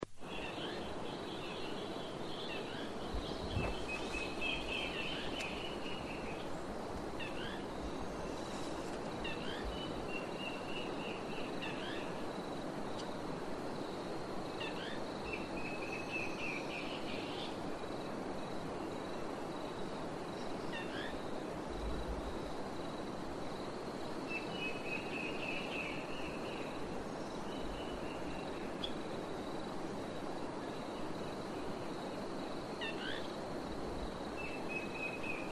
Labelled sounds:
Cerulean-capped Manakin (Lepidothrix coeruleocapilla)
- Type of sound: song
- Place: Cock-of-the-Rock Lodge, San Pedro, Pilcopata Road, Dpto. Cusco About 3km down rd from the lodge, Peru
- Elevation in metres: 1250
- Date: 2005-10-21 08:30